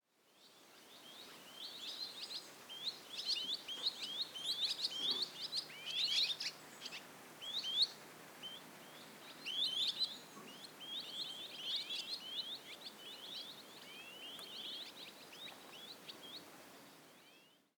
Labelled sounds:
Barn Swallow (Hirundo rustica)
- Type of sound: flight call
- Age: adult, juvenile
- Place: Gmina Narewka (near Siemianówka), Powiat hajnowski, Podlaskie, Poland
- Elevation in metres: 150
- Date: 2021-07-19 04:35